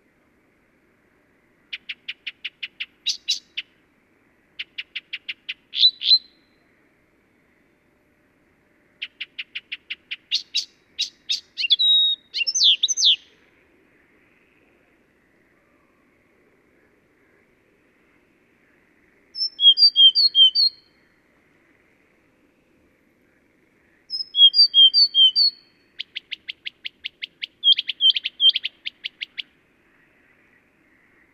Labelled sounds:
Blyth's Reed Warbler (Acrocephalus dumetorum)
- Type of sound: song